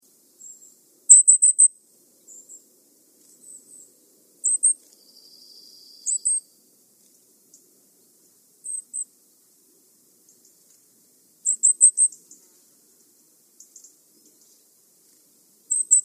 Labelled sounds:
Common Firecrest (Regulus ignicapilla)
- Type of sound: call
- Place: Torrent de l'Illa, Montserrat, Catalunya, Spain
- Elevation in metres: 600
- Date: 2011-10-23 10:09
- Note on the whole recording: foraging in a pine